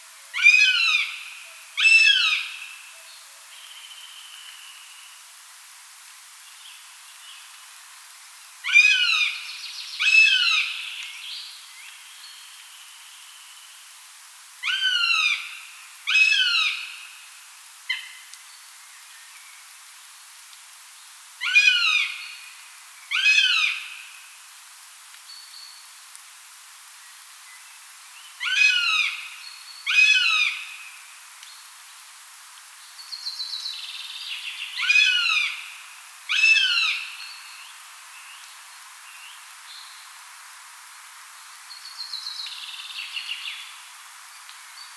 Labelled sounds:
Northern Goshawk (Accipiter gentilis)
- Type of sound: call